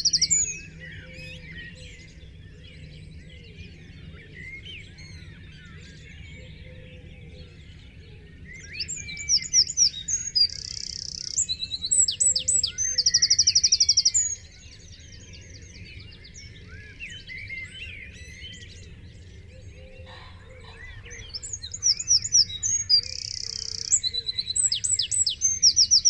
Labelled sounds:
Eurasian Wren (Troglodytes troglodytes)
- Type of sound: song